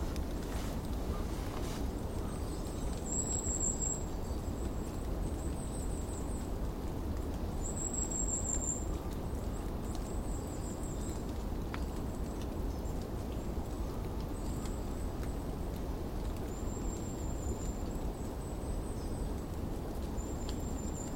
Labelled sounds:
Common Firecrest (Regulus ignicapilla)
- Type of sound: call